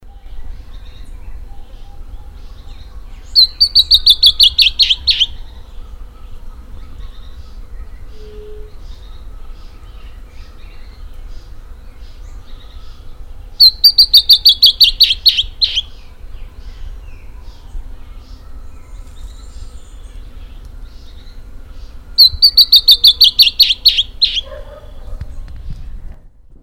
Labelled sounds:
Bertoni's Antbird (Drymophila rubricollis)
- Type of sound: song
- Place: Santo Antonio do Pinhal, São Paulo State, Brazil
- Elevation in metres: 1
- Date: 2007-09-20 08:30